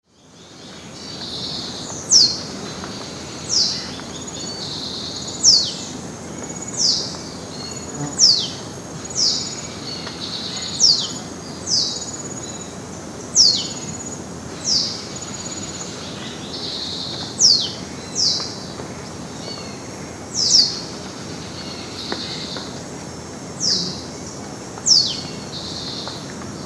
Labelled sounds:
Fulvous Shrike-Tanager (Lanio fulvus)
- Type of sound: call
- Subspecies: peruvianus
- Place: Morona-Santiago: e-slope Cord. de Cutucú: Uuntsuants, Ecuador
- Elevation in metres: 700
- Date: 2002-02-03